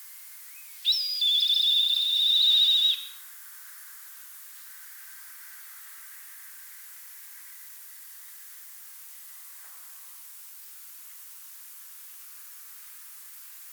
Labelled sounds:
Black Kite (Milvus migrans)